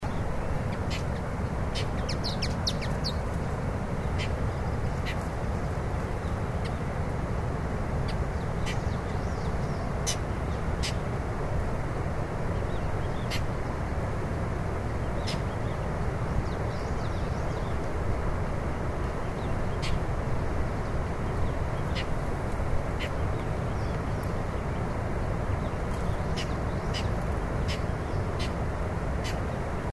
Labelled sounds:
Juba Weaver (Ploceus dichrocephalus)
- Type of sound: song
- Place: Dawa river, Ethiopia
- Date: 2009-10-22
- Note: a lot of noise due to river